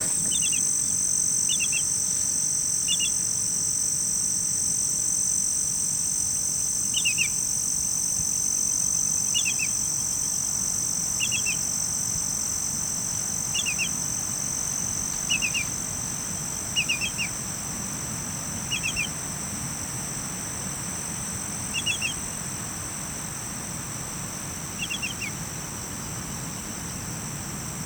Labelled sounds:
Greater Yellowlegs (Tringa melanoleuca)
- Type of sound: flight call
- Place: Laguna, Santa Catarina, Brazil
- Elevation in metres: 0
- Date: 2015-01-27 17:30